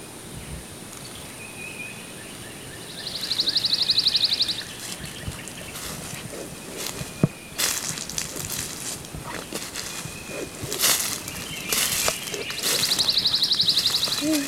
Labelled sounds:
Pine Warbler (Setophaga pinus)
- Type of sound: song